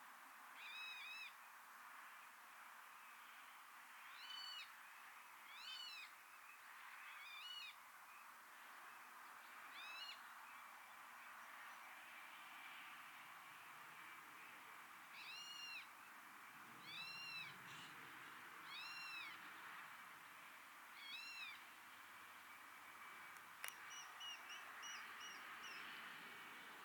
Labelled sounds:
Water Rail (Rallus aquaticus)
- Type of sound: call